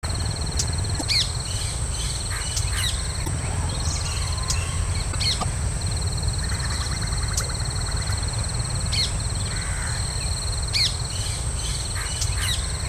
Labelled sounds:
Rose-ringed Parakeet (Psittacula krameri)
- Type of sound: call
- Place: Bardez (near Calangute), North Goa, Goa, India
- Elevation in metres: 10
- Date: 2013-12-01 05:30